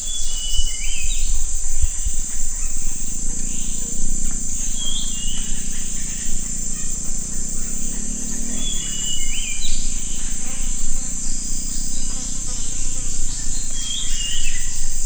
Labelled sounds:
Sulawesi Blue Flycatcher (Cyornis omissus)